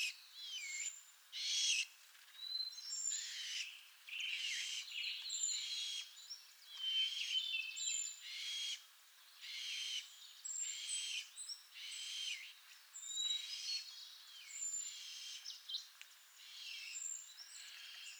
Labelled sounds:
Hepatic Tanager (Piranga hepatica)
- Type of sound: begging call